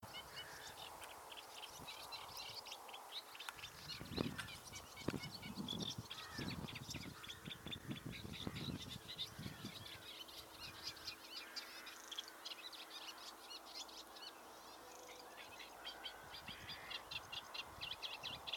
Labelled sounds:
Eurasian Reed Warbler (Acrocephalus scirpaceus)
- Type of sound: song
- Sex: male
- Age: adult
- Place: Ireland (near Bunmahon), Waterford, County Waterford, Ireland
- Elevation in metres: 0
- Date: 2020-06-14 19:30